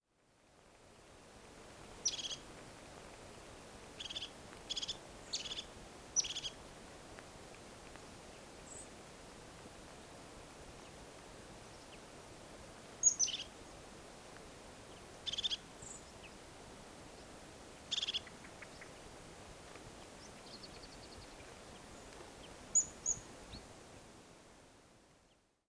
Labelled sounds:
European Crested Tit (Lophophanes cristatus)
- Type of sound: call
- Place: Nationalpark Schwarzwald, Baden-Württemberg, Germany
- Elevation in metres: 1000
- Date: 2016-10-09 11:50